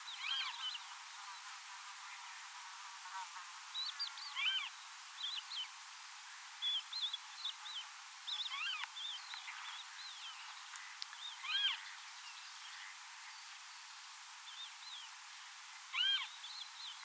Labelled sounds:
Western Marsh Harrier (Circus aeruginosus)
- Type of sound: call
- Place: Campo de Belchite (near Belchite), Zaragoza, Aragón, Spain
- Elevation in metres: 260
- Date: 2015-04-23 19:00